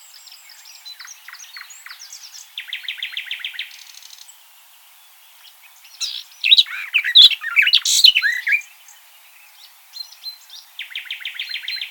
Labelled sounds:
Garden Warbler (Sylvia borin)
- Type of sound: song
- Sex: male
- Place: Sandemar, Sweden
- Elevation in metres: 10
- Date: 2020-06-01 04:30
- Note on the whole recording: Audiomoth Recording, very close and slightly blown out as a result